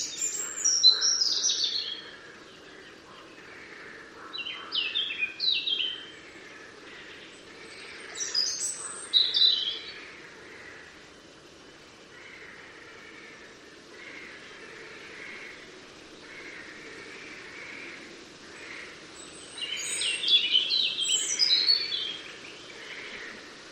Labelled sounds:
European Robin (Erithacus rubecula)
- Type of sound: song